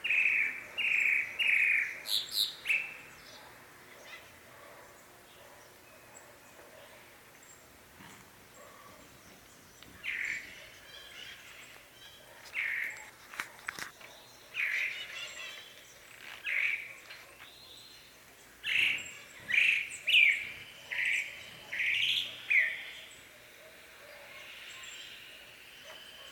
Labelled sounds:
Chalk-browed Mockingbird (Mimus saturninus)
- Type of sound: call